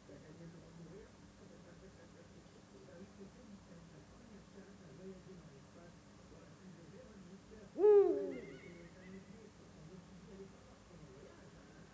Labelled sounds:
Eurasian Eagle-Owl (Bubo bubo)
- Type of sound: song